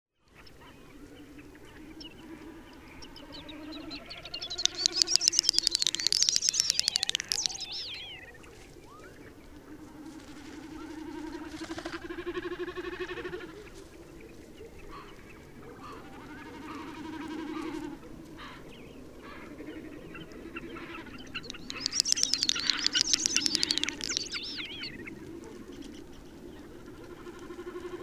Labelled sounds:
Great Snipe (Gallinago media)
- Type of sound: flight call, song
- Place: podlaskie, Poland
- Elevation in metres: 130
- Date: 2019-04-06 19:30